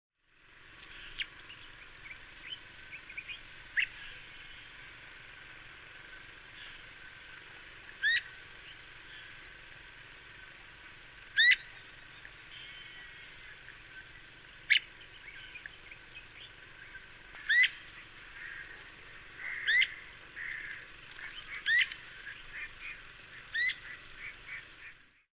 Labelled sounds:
Egyptian Plover (Pluvianus aegyptius)
- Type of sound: call
- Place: Sapeliga, White Volta, Upper East, Ghana
- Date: 2022-03-14 10:00